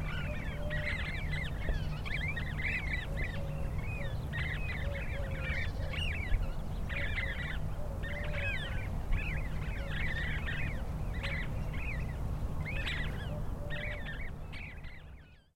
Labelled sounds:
Grey Hypocolius (Hypocolius ampelinus)
- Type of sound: call